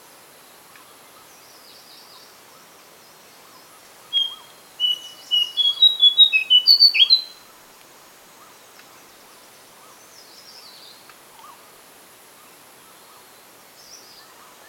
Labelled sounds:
Lesser Shortwing (Brachypteryx leucophris)
- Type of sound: song
- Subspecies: langbianensis
- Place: Mount Lang Bian, Lạc Dương, Lâm Đồng, Vietnam
- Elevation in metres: 1900
- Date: 2018-03-29 11:30